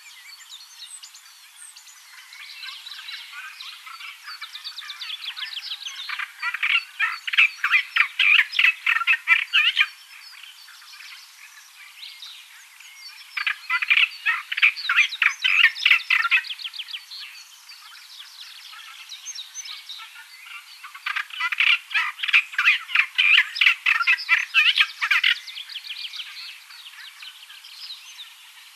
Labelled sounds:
Olive-tree Warbler (Hippolais olivetorum)
- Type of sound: song